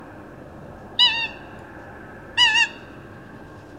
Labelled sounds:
Eurasian Coot (Fulica atra)
- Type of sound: nocturnal flight call
- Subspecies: atra
- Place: IJsselstein, IJsselstein, Utrecht, Netherlands
- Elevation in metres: 0
- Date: 2022-02-12 00:07